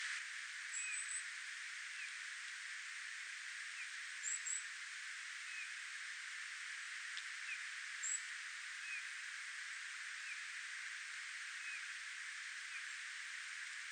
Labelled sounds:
Goldcrest (Regulus regulus)
- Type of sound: call
- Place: Siebentischwald, Augsburg, Bavarian Swabia, Bavaria(katta 1), Germany
- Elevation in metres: 500
- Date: 2016-02-10 16:30
- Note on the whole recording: " call & [soft calls] " -- in mixed forest -- sound was trapped